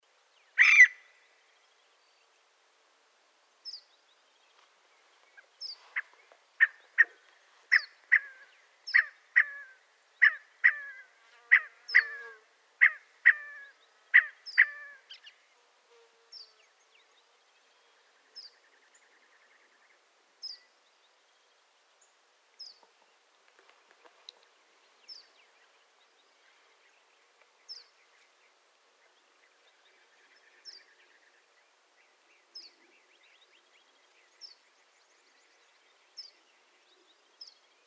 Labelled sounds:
Scaled Quail (Callipepla squamata)
- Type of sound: call, song
- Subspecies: pallida
- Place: Foothills Road, Cochise County, Arizona, United States
- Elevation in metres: 1300
- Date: 2015-06-08 06:03